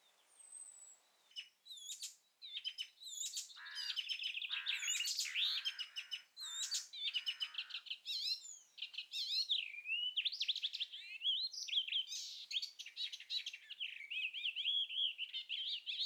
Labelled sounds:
Icterine Warbler (Hippolais icterina)
- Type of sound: song